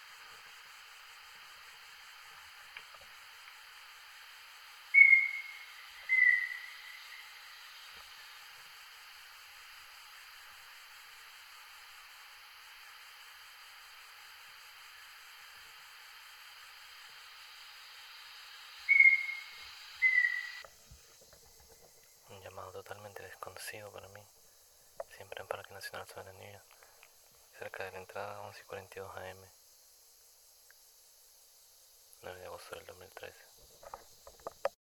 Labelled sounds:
Chestnut-backed Antbird (Poliocrania exsul)
- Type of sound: song